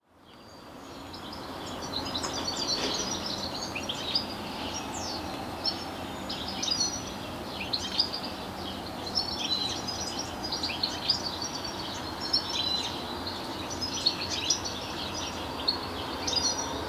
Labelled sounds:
European Goldfinch (Carduelis carduelis)
- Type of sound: flight call, song
- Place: Santa Maria, Mato Santo Espírito(near Tavira), Tavira, Faro, Portugal
- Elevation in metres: 30
- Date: 2020-04-09 08:48